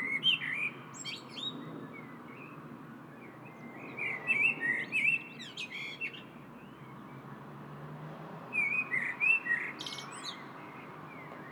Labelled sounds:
Common Blackbird (Turdus merula)